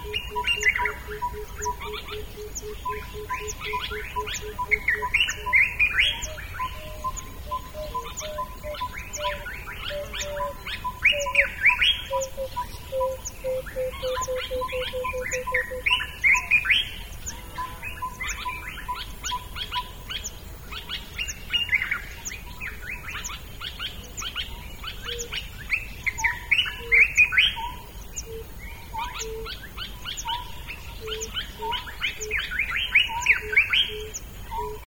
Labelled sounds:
Yellow-rumped Tinkerbird (Pogoniulus bilineatus)
- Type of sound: call